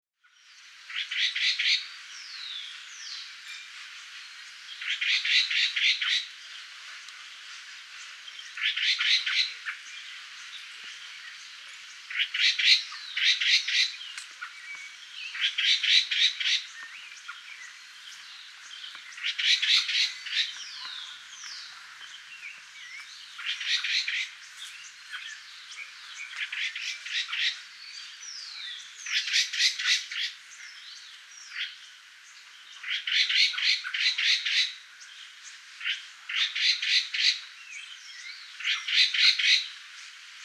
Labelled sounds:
Sooty Thrush (Turdus nigrescens)
- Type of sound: call
- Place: Mirador de Quetzales, km70 Cerro de la Muerte, San José, Costa Rica
- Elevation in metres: 2750
- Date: 2010-03-17 15:50